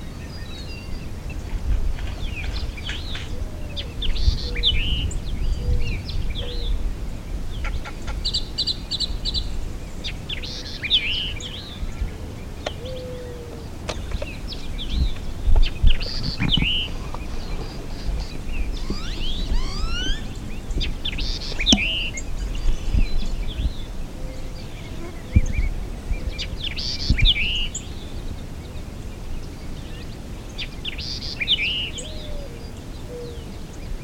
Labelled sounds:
White-eyed Vireo (Vireo griseus)
- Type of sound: song